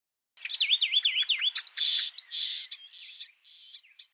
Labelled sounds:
Marsh Warbler (Acrocephalus palustris)
- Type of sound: imitation, song
- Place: Egelsee S near Hofstetten, Landsberg/L., Oberbayern, Bayern, Germany
- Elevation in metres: 650
- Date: 2018-05-23 04:35
- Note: little cut from XC428864 . Compare this special whistle with that of a Song Thrush I recorded 8 years before in Southern Tyrol (XC428870)